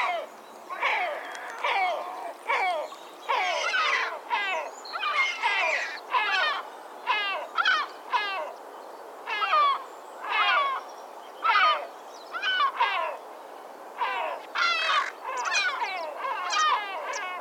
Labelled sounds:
Great Black-backed Gull (Larus marinus)
- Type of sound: call